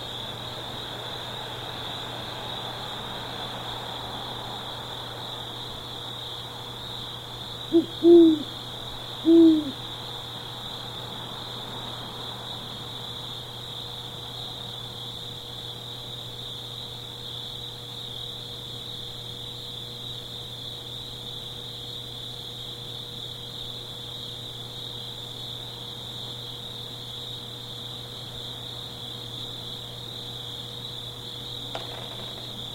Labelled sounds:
Great Horned Owl (Bubo virginianus)
- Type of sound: call